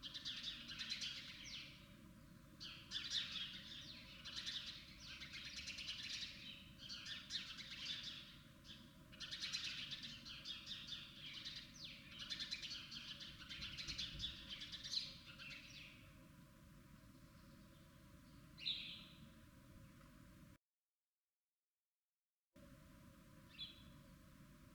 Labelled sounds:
House Sparrow (Passer domesticus)